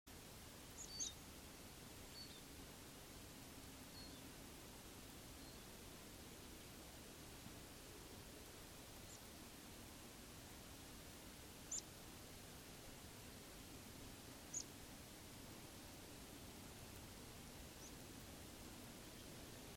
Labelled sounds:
Meadow Pipit (Anthus pratensis)
- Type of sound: call
- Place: universidad pablo olavide, sevilla, andalucía, Spain
- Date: 2015-11-29